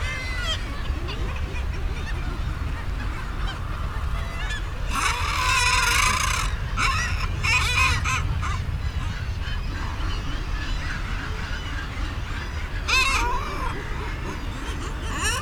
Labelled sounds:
Common Murre (Uria aalge)
- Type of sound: call